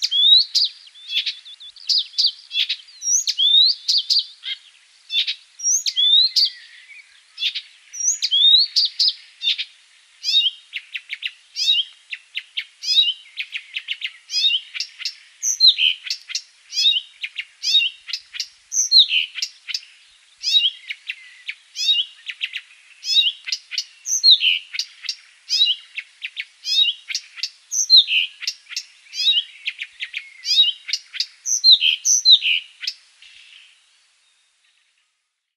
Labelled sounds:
Blyth's Reed Warbler (Acrocephalus dumetorum)
- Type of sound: song